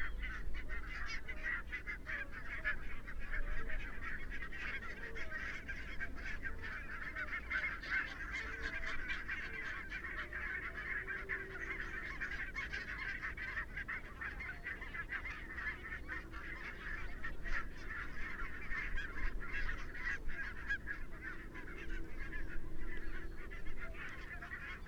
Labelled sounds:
Barnacle Goose (Branta leucopsis)